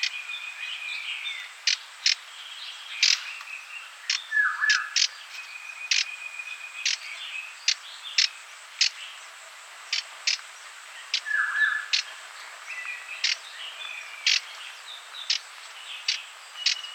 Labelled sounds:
Aberrant Bush Warbler (Horornis flavolivaceus)
- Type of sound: call